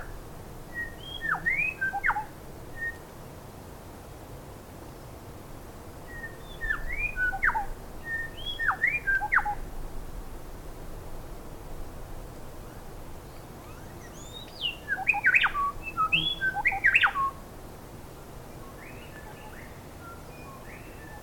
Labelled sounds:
Whiskered Wren (Pheugopedius mystacalis)